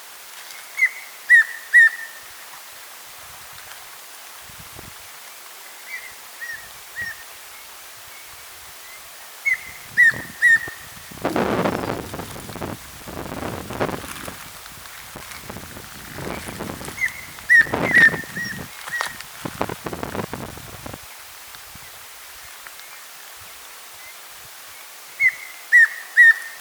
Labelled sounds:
Tawny Antpitta (Grallaria quitensis)
- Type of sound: song
- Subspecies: quitensis
- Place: Papallacta Pass, Napo, Ecuador
- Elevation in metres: 4100
- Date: 2012-04-05 12:30